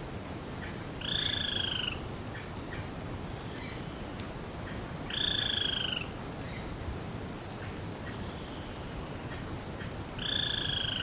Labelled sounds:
Pale-bellied Tapaculo (Scytalopus griseicollis)
- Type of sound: trills